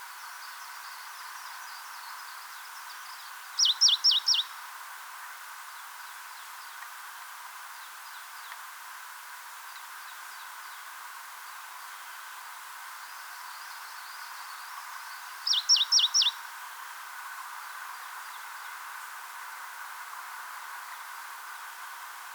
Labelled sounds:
Dusky Warbler (Phylloscopus fuscatus)
- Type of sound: song